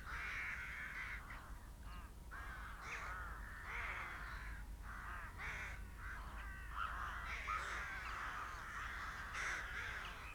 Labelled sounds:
Rook (Corvus frugilegus)